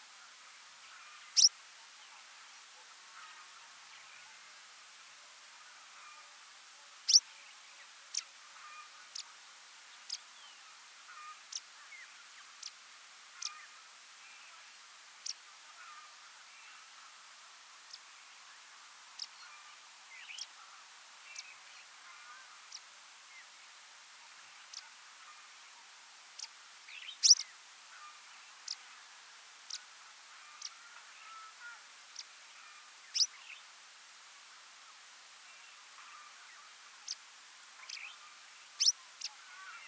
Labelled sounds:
Malindi Pipit (Anthus melindae)
- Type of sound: call